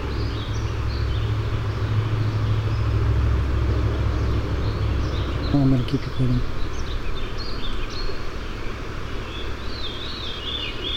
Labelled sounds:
Veery (Catharus fuscescens)